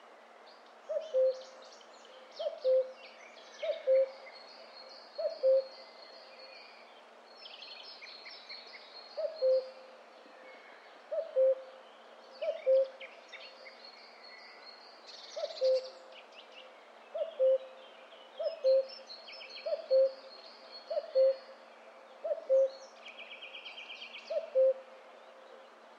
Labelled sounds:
Common Cuckoo (Cuculus canorus)
- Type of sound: song
- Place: Feltre, Belluno, Veneto, Italy
- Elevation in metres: 280
- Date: 2015-05-02 07:00